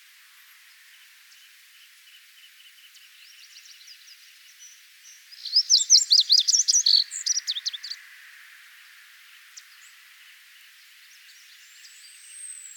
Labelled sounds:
Lazuli Bunting (Passerina amoena)
- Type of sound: song